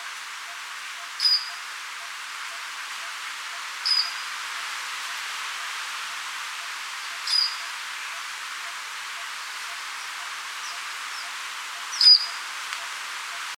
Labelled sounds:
Coleto (Sarcops calvus)
- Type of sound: call